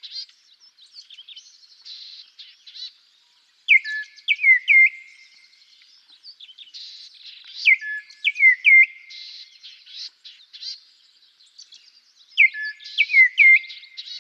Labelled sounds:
African Emerald Cuckoo (Chrysococcyx cupreus)
- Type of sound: song